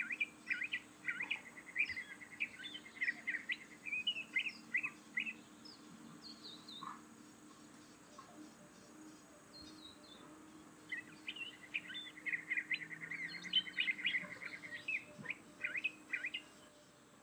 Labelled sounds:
Curve-billed Thrasher (Toxostoma curvirostre)
- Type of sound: song